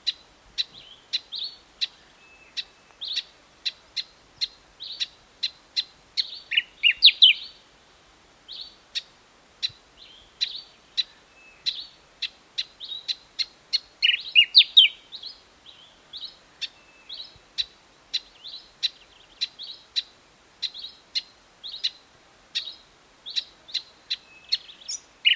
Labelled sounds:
Grey Sunbird (Cyanomitra veroxii)
- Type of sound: song